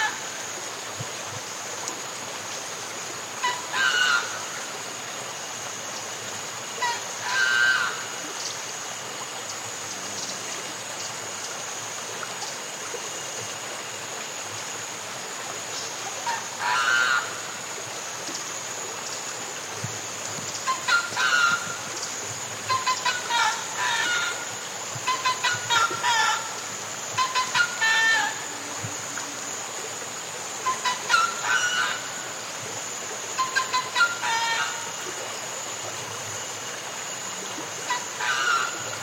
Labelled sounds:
Red-throated Caracara (Ibycter americanus)
- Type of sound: call